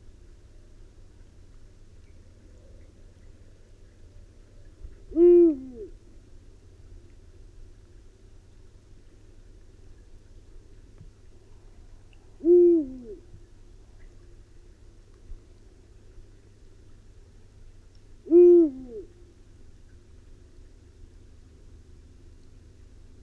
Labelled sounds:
Eurasian Eagle-Owl (Bubo bubo)
- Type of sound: song